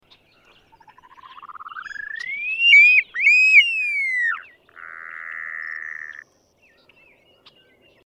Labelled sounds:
Upland Sandpiper (Bartramia longicauda)
- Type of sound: song
- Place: Munuscong Potholes, Chippewa County, Michigan, United States
- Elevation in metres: 190
- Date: 2021-05-29 08:08